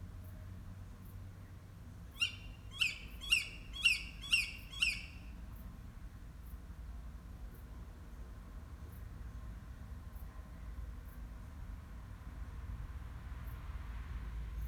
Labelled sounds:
Tawny Owl (Strix aluco)
- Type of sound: alarm call